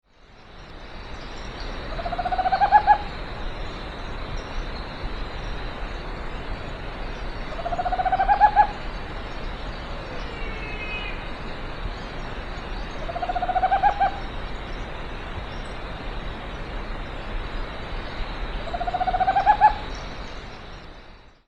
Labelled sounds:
Tropical Screech Owl (Megascops choliba)
- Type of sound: song
- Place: Campo Belo do Sul - Santa Catarina State, Brazil
- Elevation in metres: 1017
- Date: 2011-09-09 20:26